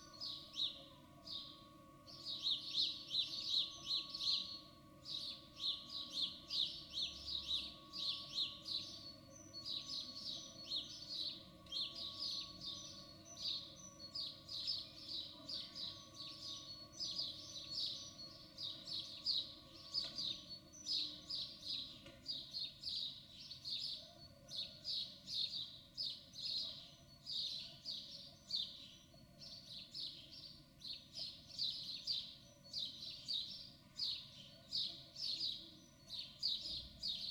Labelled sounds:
House Sparrow (Passer domesticus)